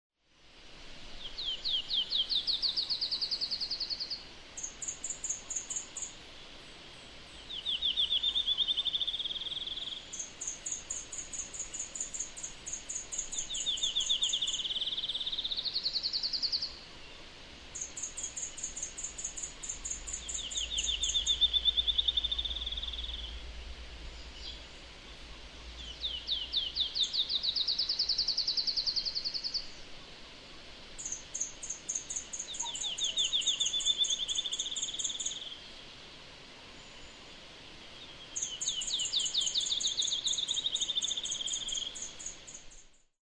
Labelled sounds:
Rand's Warbler (Randia pseudozosterops)
- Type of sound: song
- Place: Ranomafana National Park, Fianarantsoa, Madagascar
- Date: 2012-10-20 06:00